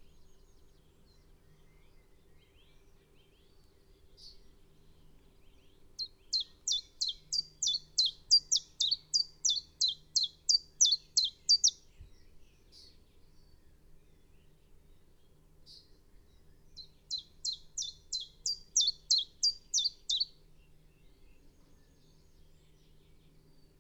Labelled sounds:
Common Chiffchaff (Phylloscopus collybita)
- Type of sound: song